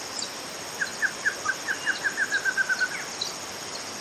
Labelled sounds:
Barred Antshrike (Thamnophilus doliatus)
- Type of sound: song
- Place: Firminópolis, Goiás, Brazil
- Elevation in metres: 600
- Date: 2022-03-18 7:03